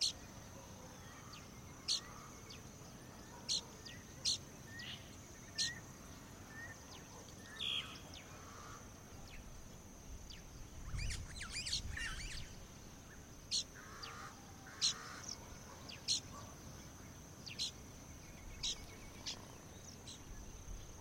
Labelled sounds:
Bronze Mannikin (Spermestes cucullata)
- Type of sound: call